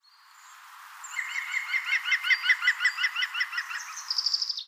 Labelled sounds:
European Green Woodpecker (Picus viridis)
- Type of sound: call
- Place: Riesewohld, Dithmarschen, Schleswig-Holstein, Germany
- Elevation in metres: 60
- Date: 2010-03-27
- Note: in mixed forest with old beeches